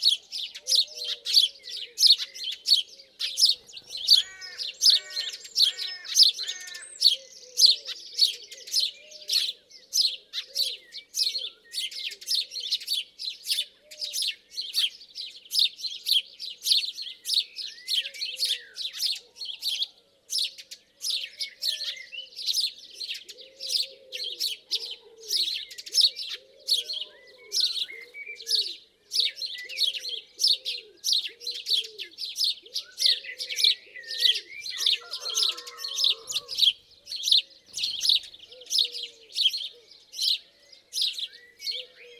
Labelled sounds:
House Sparrow (Passer domesticus)
- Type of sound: call